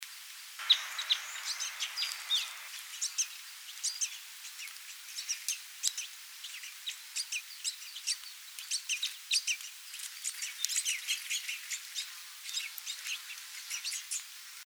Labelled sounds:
Red Crossbill (Loxia curvirostra)
- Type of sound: call
- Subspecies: guillemardi
- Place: Troodos Mountains, Cyprus
- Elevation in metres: 1200
- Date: 2022-04-23 13:00